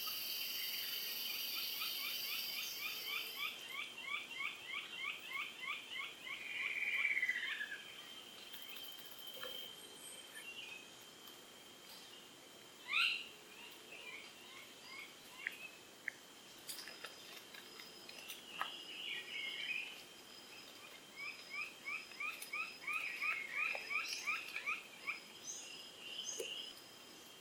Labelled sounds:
Planalto Woodcreeper (Dendrocolaptes platyrostris)
- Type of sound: song
- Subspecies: intermedius
- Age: adult
- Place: Taquaral de Goiás, Taquaral de Goiás, Goiás, Brazil
- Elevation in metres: 750
- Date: 2022-09-12 7:39